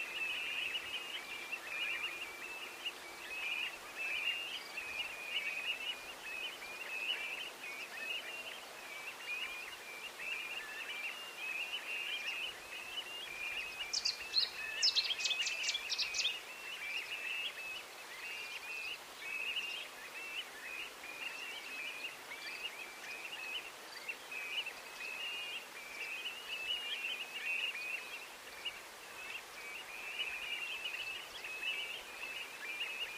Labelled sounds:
Common Ringed Plover (Charadrius hiaticula)